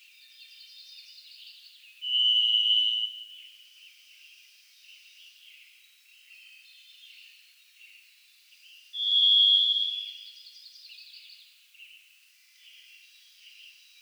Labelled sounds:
Varied Thrush (Ixoreus naevius)
- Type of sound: song